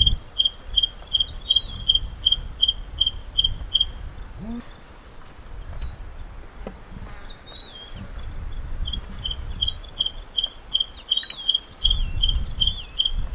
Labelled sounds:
Neddicky (Cisticola fulvicapilla)
- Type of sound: call